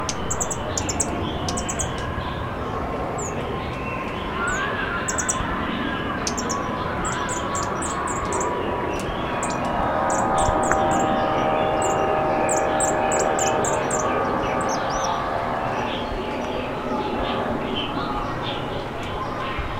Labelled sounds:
Fire-breasted Flowerpecker (Dicaeum ignipectus)
- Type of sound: song
- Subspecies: ignipectus
- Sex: male
- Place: Tai Tam Country Park, Hong Kong, China
- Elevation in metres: 140
- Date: 2017-01-25 10:30
- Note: Same individual as XC355981